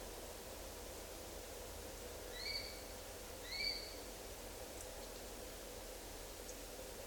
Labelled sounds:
Little Grebe (Tachybaptus ruficollis)
- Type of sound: call, song
- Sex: female
- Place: la Ville Allio Plourhan, Côtes-d'Armor, Bretagne, France
- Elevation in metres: 80
- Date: 2022-05-09 03:30